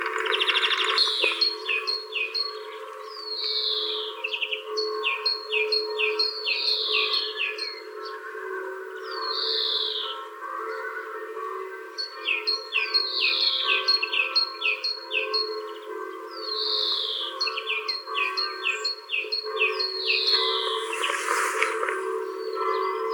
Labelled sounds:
European Greenfinch (Chloris chloris)
- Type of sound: alarm call, call, flight call, song
- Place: Bobingen / Schwettinger -in Bayern, Germany
- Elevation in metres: 516
- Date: 2020-03-08 08:30